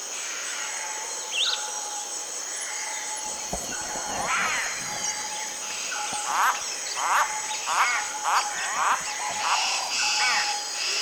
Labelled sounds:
Broad-billed Roller (Eurystomus glaucurus)
- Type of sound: call